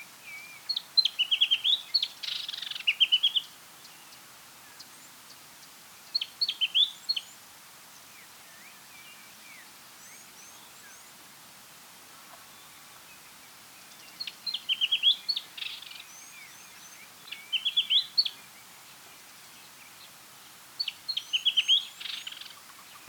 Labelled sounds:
Chestnut-vented Warbler (Curruca subcoerulea)
- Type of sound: song